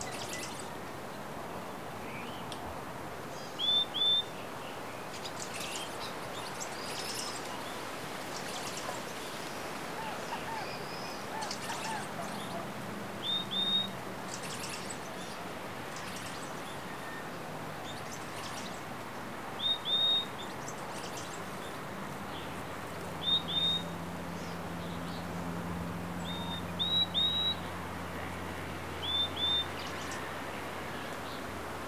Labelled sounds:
Trinidad Euphonia (Euphonia trinitatis)
- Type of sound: song